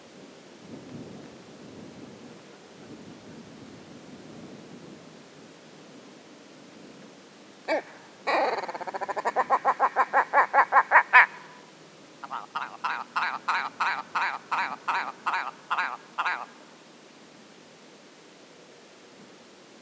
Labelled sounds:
Willow Ptarmigan (Lagopus lagopus)
- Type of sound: song
- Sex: male
- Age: adult
- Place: Straumsbukta SNI, Norway
- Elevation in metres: 10
- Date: 2022-02-23 05:30
- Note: Zoom F6, Sennheiser ME66 and ME62. Bird feeding and gave one songburst during the night. All-night recording